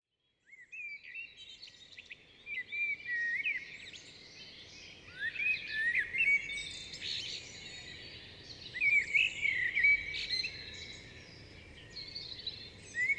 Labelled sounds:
Common Blackbird (Turdus merula)
- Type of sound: song
- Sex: male
- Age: adult, nestling
- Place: Arrondissement de Toulouse (near Cornebarrieu), Haute-Garonne, Occitanie, France
- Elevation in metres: 170
- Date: 2023-05-01 06:15